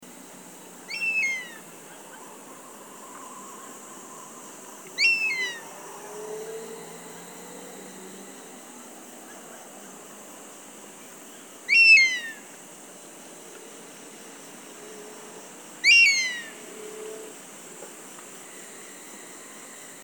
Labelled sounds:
Crested Honey Buzzard (Pernis ptilorhynchus)
- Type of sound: call
- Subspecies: orientalis
- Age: juvenile
- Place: Sanzhi District, New Taipei City, Taiwan
- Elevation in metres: 600
- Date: 2011-08-21 12:00